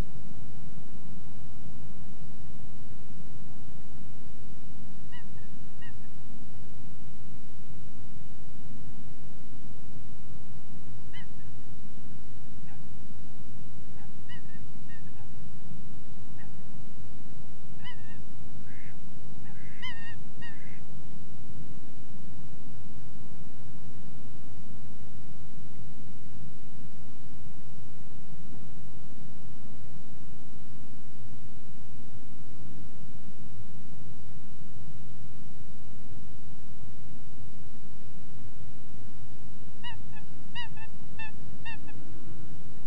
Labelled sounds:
Eurasian Coot (Fulica atra)
- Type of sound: nocturnal flight call